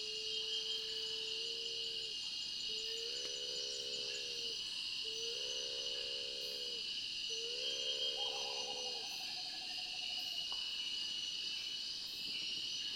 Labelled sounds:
Marbled Frogmouth (Podargus ocellatus)